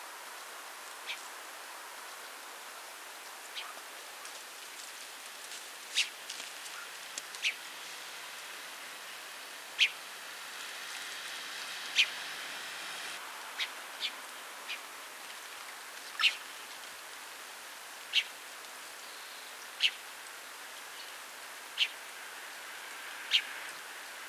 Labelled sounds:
Long-tailed Meadowlark (Leistes loyca)
- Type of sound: call
- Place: El Alfalfal, Rio Colorado, San José de Maipo, Santiago, Chile
- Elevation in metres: 1315
- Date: 2022-07-16 15:01
- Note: DCB 851-1b